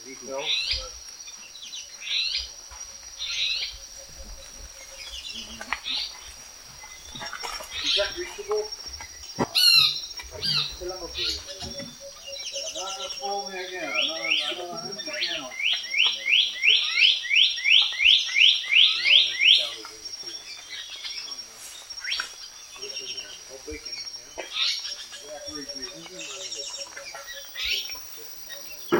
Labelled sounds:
Rufous Paradise Flycatcher (Terpsiphone cinnamomea)
- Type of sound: song